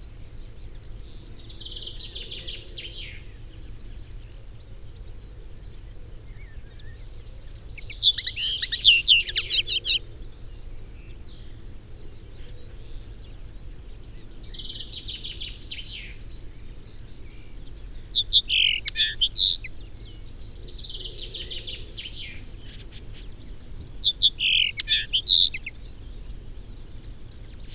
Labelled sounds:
Common Linnet (Linaria cannabina)
- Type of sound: song